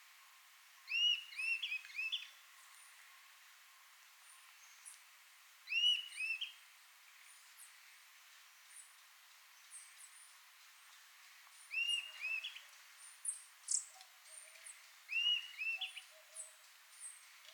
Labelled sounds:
Yungas Tyrannulet (Phyllomyias weedeni)